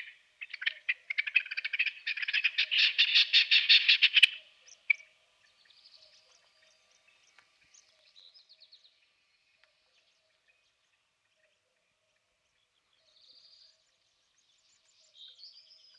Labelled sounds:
Rock Partridge (Alectoris graeca)